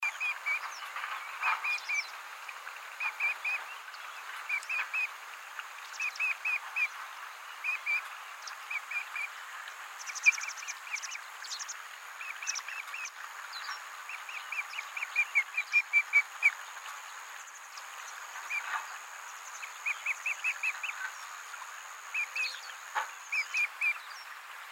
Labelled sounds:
Common Greenshank (Tringa nebularia)
- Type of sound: alarm call, call
- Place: Kin, Okinawa, Japan
- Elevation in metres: 0
- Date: 2014-10-25 08:00